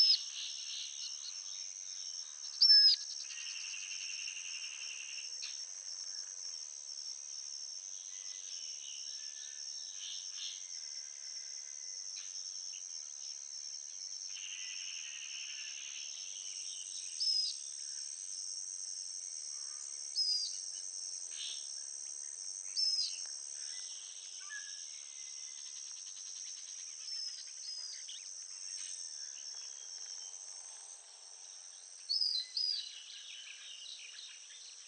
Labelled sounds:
Northern Beardless Tyrannulet (Camptostoma imberbe)